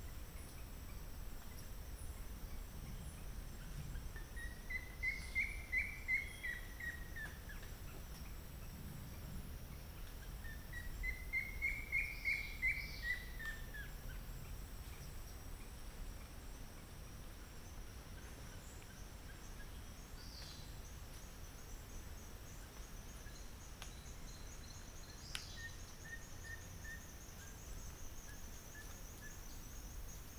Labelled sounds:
Cocoa Woodcreeper (Xiphorhynchus susurrans)
- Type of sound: song